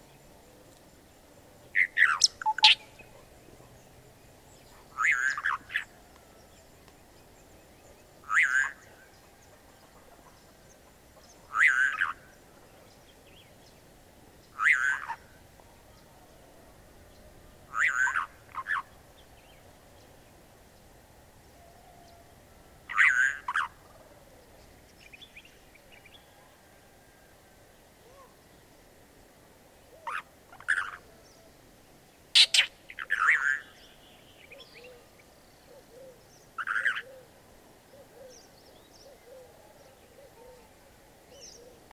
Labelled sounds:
Slate-colored Boubou (Laniarius funebris)